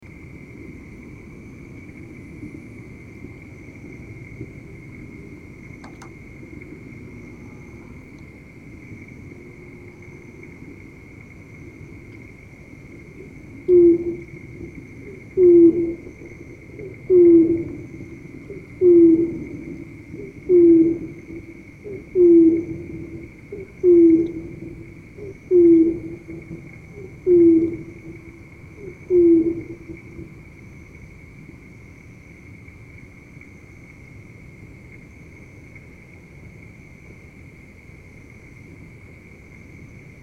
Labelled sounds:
Japanese Night Heron (Gorsachius goisagi)
- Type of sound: song
- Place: Cheju, Jeju-do, South Korea
- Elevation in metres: 190
- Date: 2019-06-17 21:00
- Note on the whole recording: lightly filtered; same individual at XC482779